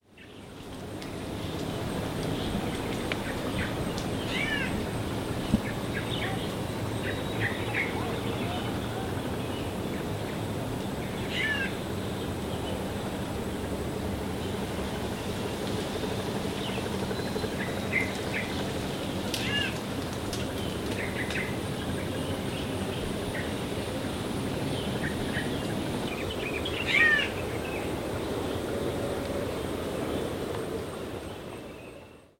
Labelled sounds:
Racket-tailed Treepie (Crypsirina temia)
- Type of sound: call
- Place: Muara Angke, Jakarta, West Java, Indonesia
- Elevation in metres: 0
- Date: 2015-07-05 13:30